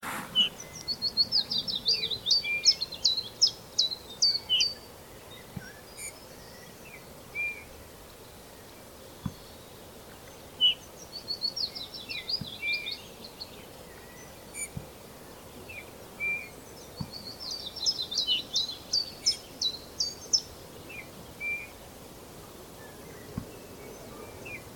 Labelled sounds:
Eurasian Bullfinch (Pyrrhula pyrrhula)
- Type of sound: song
- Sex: male
- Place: Escautpont, Nord, Hauts-de-France, France
- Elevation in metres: 30
- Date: 2020-05-25 21:30
- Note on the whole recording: Un Bouvreuil pivoine mâle chante, rejoint par un second